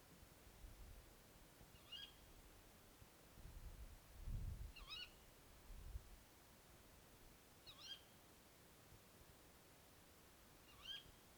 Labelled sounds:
Tawny Owl (Strix aluco)
- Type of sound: call